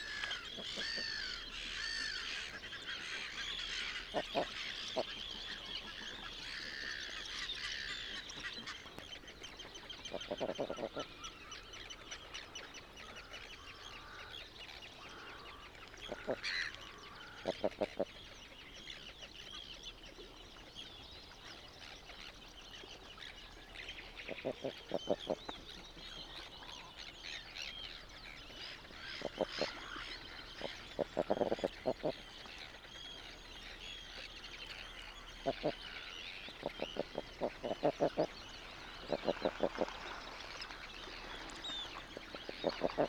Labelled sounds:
Common Eider (Somateria mollissima)
- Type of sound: call